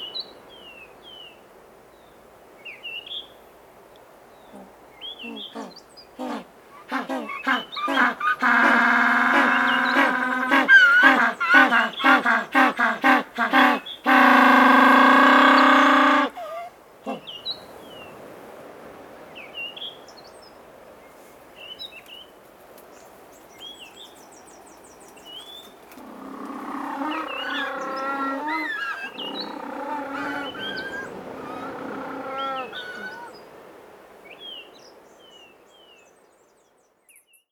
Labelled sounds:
African Penguin (Spheniscus demersus)
- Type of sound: call